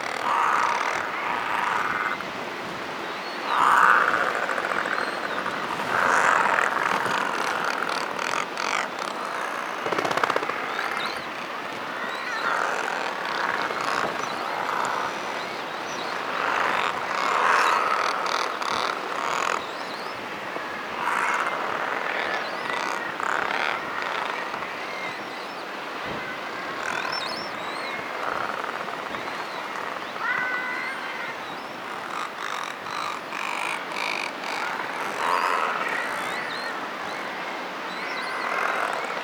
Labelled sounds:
Razorbill (Alca torda)